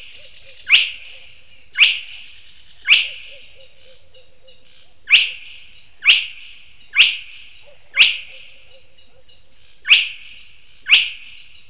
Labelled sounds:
Spotted Crake (Porzana porzana)
- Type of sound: song